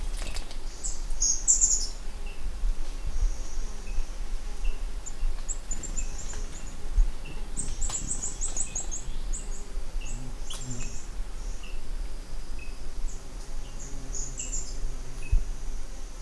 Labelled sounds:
Roraiman Flycatcher (Myiophobus roraimae)
- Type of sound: song
- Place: Unnamed ridge-line, Alto Biabo District, Bellavista Province, San Martin, Peru
- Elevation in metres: 1750
- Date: 2016-09-15 09:00
- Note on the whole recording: Understory flycatcher seen briefly. Dark cap, brownish wing bars, upright posture